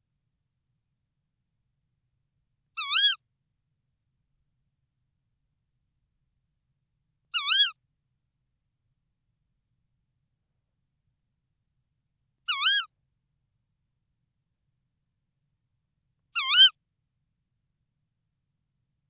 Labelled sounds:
Tawny Owl (Strix aluco)